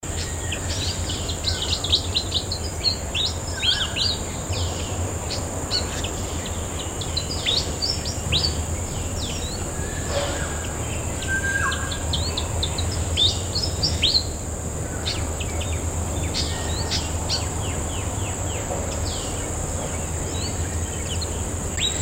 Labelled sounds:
Malaysian Pied Fantail (Rhipidura javanica)
- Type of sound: call
- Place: Singapore Kranji Marshes, Singapore
- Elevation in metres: 10
- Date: 2017-03-11 10:30